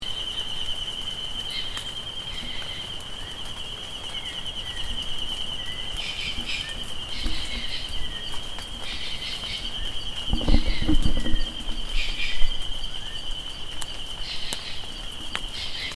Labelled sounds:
Yellow-backed Oriole (Icterus chrysater)
- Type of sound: song
- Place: Heliconia, Antioquia, Colombia
- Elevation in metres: 1900
- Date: 2017-06-28 08:00
- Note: Male heard in forest interior probably from canopy. Recording distance was 20 meters